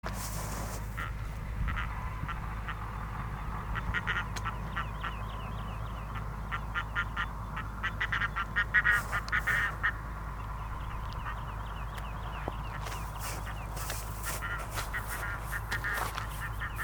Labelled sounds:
Red-throated Loon (Gavia stellata)
- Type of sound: flight call
- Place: Purovsky District, Yamalo-Nenets Autonomous Okrug, Russian Federation
- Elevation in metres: 120
- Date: 2018-06-09 22:00